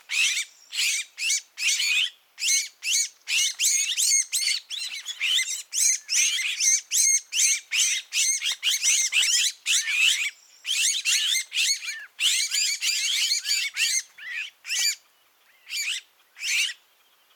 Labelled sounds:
Iberian Magpie (Cyanopica cooki)